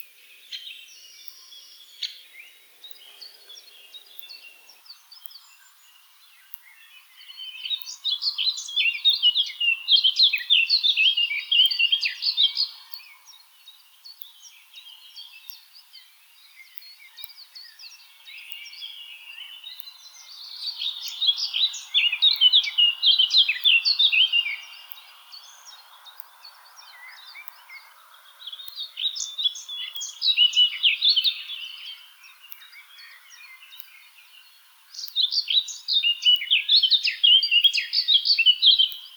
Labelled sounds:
Eurasian Blackcap (Sylvia atricapilla)